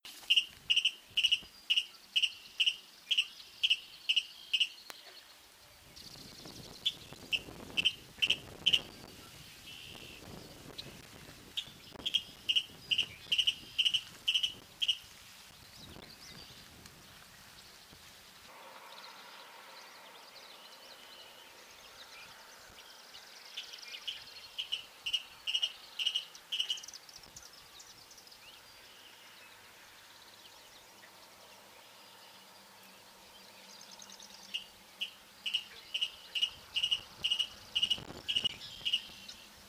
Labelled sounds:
Virginia Rail (Rallus limicola)
- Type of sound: call
- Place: Greenwood Township (near Conneaut Lake), Crawford County, Pennsylvania, United States
- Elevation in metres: 320
- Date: 2016-06-07 08:30